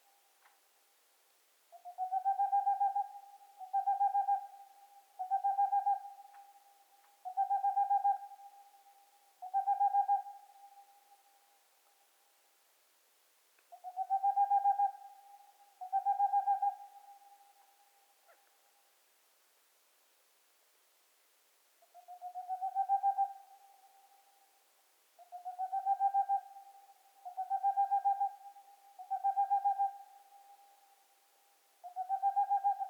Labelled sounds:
Boreal Owl (Aegolius funereus)
- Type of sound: song